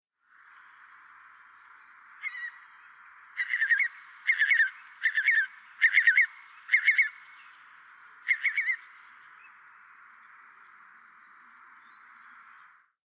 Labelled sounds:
Eurasian Curlew (Numenius arquata)
- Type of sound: call
- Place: Achterhaven Zeebrugge, West-Vlaanderen, Belgium
- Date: 2007-02-04 12:00
- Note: Calling during take-off